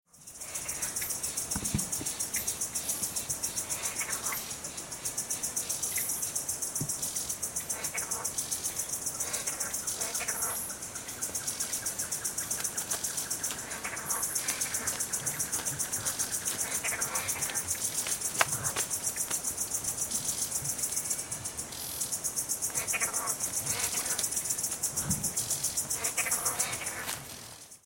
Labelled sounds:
Squirrel Cuckoo (Piaya cayana)
- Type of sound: rattle
- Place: Eldorado, Mato Grosso do Sul state, Brazil
- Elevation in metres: 340
- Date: 2008-12-16 14:30